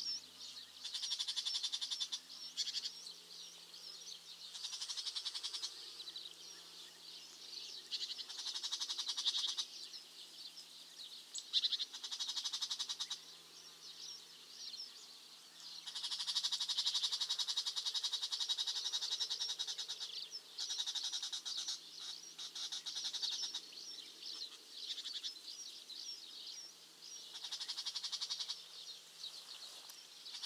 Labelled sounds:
Woodchat Shrike (Lanius senator)